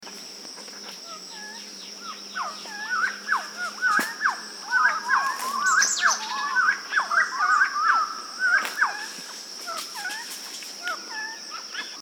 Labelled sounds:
Helmeted Friarbird (Philemon buceroides)
- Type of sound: song
- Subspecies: neglectus
- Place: Pantar Island, near Baranusa, site 2, East Nusa Tenggara, Indonesia
- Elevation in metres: 20
- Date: 2013-10-18 09:00